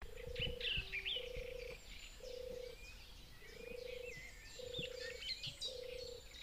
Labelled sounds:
European Turtle Dove (Streptopelia turtur)
- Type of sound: song
- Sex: male
- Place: Gmina Mstów (near Kłobukowice), częstochowski, śląskie, Poland
- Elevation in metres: 240
- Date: 2019-05-26 06:30